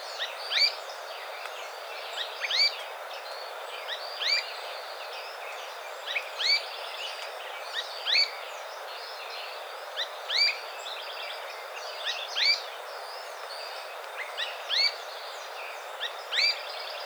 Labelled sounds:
Azara's Spinetail (Synallaxis azarae)
- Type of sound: song